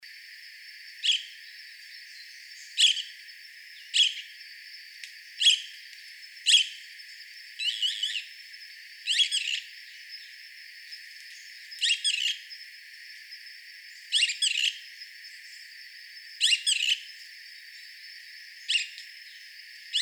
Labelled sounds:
Boat-billed Flycatcher (Megarynchus pitangua)
- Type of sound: song
- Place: Contagem, Minas Gerais, Brazil
- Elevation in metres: 880
- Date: 2011-03-16 07:00